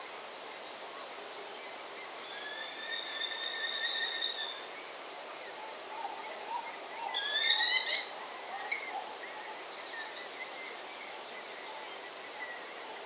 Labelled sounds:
Merlin (Falco columbarius)
- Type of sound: call, flight call, song
- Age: adult
- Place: Straumsbukta, Norway
- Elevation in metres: 20
- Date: 2023-07-04 06:00
- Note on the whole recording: EM-272 in blimp left overnight near nestsite